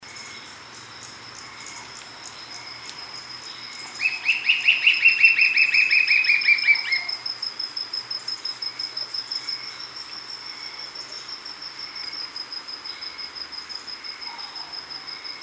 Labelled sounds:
Planalto Woodcreeper (Dendrocolaptes platyrostris)
- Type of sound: song
- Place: Itatiaia National Park. Agulhas Negras road, Brazil
- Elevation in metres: 2100
- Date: 2001-03-16 18:20
- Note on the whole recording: montane forest - getting dark